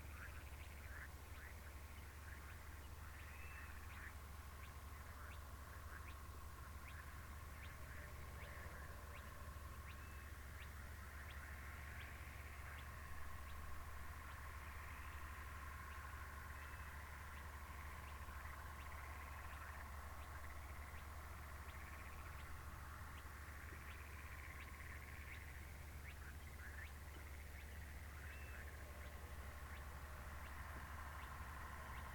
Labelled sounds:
Spotted Crake (Porzana porzana)
- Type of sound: song